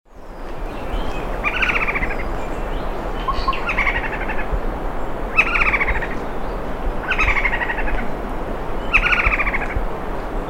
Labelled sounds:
Golden-headed Quetzal (Pharomachrus auriceps)
- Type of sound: call
- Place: Rocotal, Manu Road, Cusco, Peru
- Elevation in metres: 2100
- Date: 2009-09-11 17:30
- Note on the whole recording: 2 males; an apparently silent female nearby